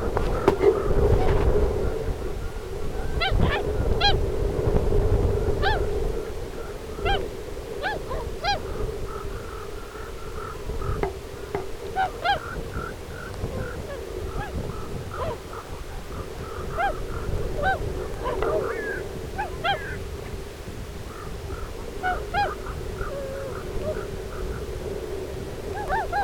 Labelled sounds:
Tundra Swan (Cygnus columbianus)